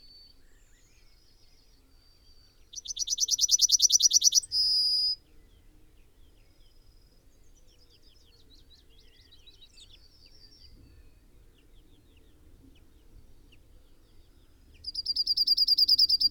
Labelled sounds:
Yellowhammer (Emberiza citrinella)
- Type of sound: call, song
- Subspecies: citrinella
- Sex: male
- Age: adult
- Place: Ryedale District, (near Helperthorpe), North Yorkshire, England, United Kingdom
- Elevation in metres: 80
- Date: 2019-06-08 06:36
- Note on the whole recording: Yellowhammer song ... call ... not filtered ... parabolic ... background noise